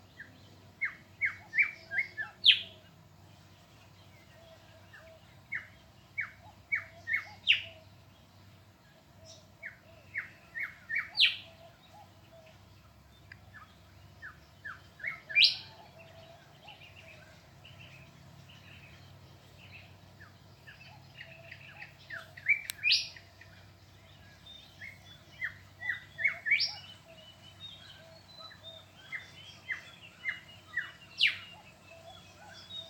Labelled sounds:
Mangrove Golden Whistler (Pachycephala melanura)
- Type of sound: dawn song